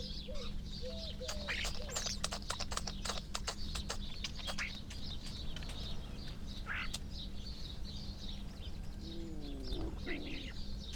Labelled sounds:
Common Starling (Sturnus vulgaris)